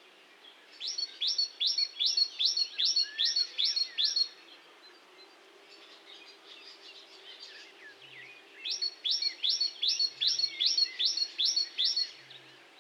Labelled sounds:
Great Tit (Parus major)
- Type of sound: song